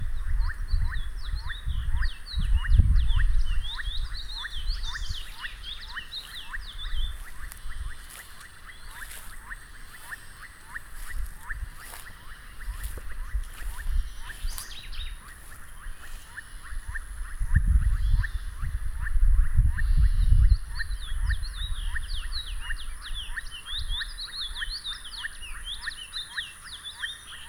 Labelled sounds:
Thick-billed Seed Finch (Sporophila funerea)
- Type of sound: song
- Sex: male
- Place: San Francisco Nature Reserve, Torti, Panama
- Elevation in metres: 320
- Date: 2017-05-13 13:56
- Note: Predominant background noise was from from the many frogs singing from puddles throughout the area